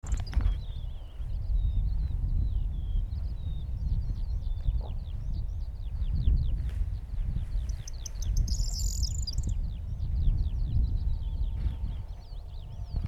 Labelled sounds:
Corn Bunting (Emberiza calandra)
- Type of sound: song
- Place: Gmina Jutrosin (near Bartoszewice), rawicki, wielkopolskie, Poland
- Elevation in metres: 120
- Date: 2019-05-04 09:00